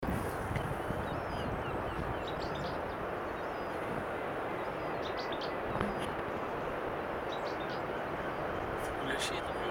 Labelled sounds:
Cetti's Warbler (Cettia cetti)
- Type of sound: song
- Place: Audinghen, Pas-de-Calais, Hauts-de-France, France
- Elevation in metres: 30
- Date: 2019-11-03 09:30